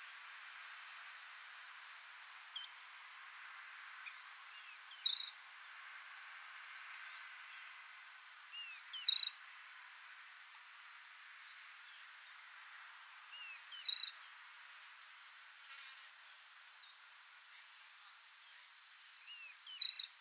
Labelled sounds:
Taiwan Fulvetta (Fulvetta formosana)
- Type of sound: song